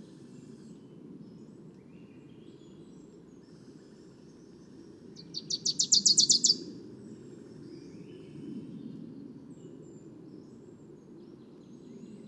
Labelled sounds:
Wilson's Warbler (Cardellina pusilla)
- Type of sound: song